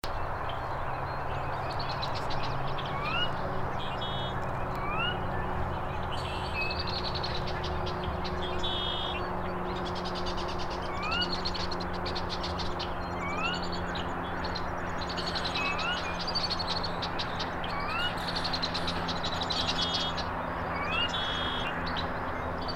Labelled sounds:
Red-winged Blackbird (Agelaius phoeniceus)
- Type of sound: call, song
- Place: Panama Flats, Victoria, Vancouver Island, BC, Canada
- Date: 2013-04-25 07:30